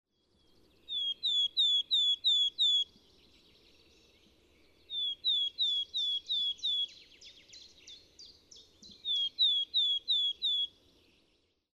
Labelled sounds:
Willow Tit (Poecile montanus)
- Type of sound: song
- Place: Knyszyn Forest (near Kopna Góra), Podlaskie, Poland
- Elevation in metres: 160
- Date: 2018-04-20 08:00
- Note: habitat: temperate coniferous forest, forest edge